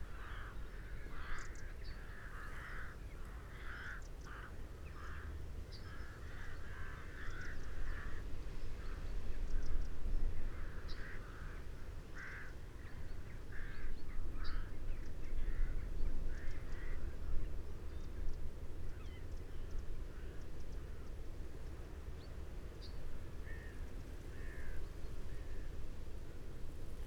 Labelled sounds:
Rook (Corvus frugilegus)